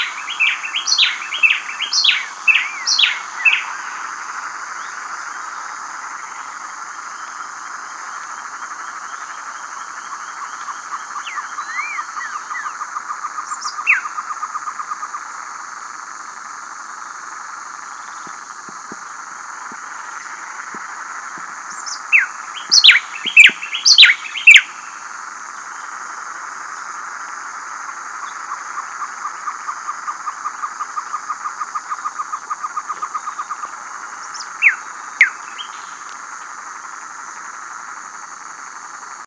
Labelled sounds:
Greater Ani (Crotophaga major)
- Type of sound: chorus